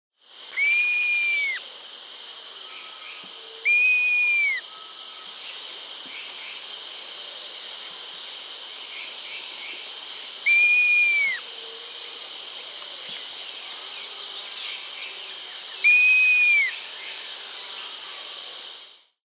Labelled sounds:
Rusty-margined Flycatcher (Myiozetetes cayanensis)
- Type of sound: call
- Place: Reserva Natural Gaia, Ibagué, Tolima, Colombia
- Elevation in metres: 1400
- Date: 2017-06-06 16:18